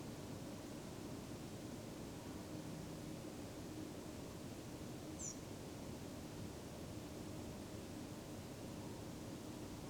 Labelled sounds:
European Pied Flycatcher (Ficedula hypoleuca)
- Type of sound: nocturnal flight call
- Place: Moeskroen, Henegouwen, Waals Gewest, Belgium
- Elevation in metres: 30
- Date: 2020-05-03 03:14